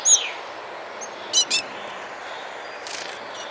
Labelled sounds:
Willow Tit (Poecile montanus)
- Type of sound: call
- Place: Miesbach (near Bayrischzell), Oberbayern, Bayern, Germany
- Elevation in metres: 1100
- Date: 2019-05-31 07:00